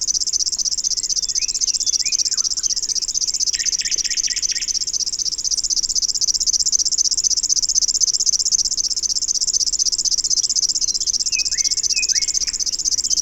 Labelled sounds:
River Warbler (Locustella fluviatilis)
- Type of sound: song